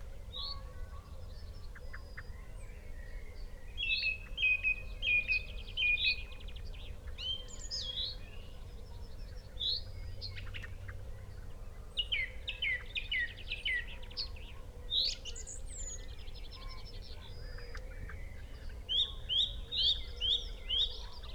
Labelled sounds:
Song Thrush (Turdus philomelos)
- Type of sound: song